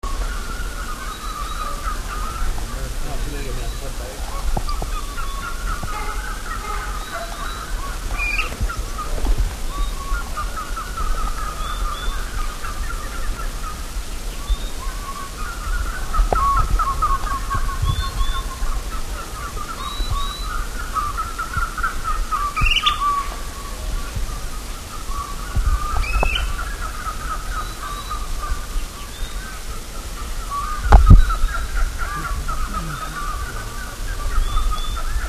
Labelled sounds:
Black-legged Seriema (Chunga burmeisteri)
- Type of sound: song
- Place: Formosa National Reserve, Formosa, Argentina
- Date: 1997-06-17
- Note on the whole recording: Two pairs. Early morning